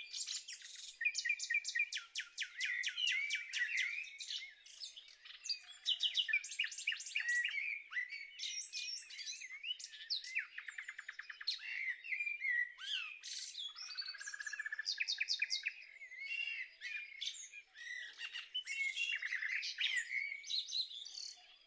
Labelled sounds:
Common Blackbird (Turdus merula)